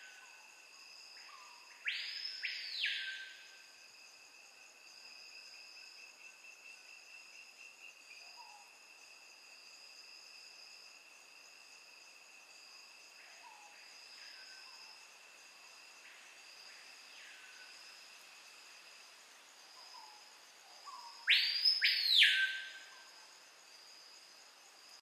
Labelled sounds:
Screaming Piha (Lipaugus vociferans)
- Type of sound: song